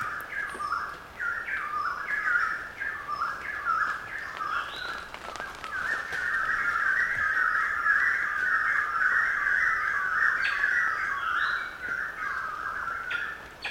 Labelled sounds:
Chestnut Wood Quail (Odontophorus hyperythrus)
- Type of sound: song